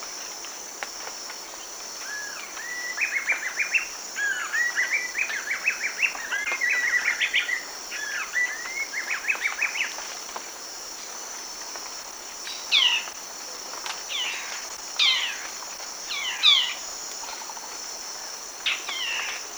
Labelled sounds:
Coraya Wren (Pheugopedius coraya)